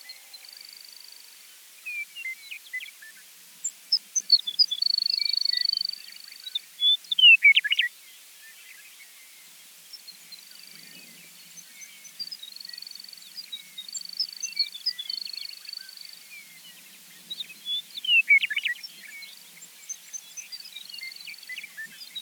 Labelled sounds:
Baird's Sparrow (Centronyx bairdii)
- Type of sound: song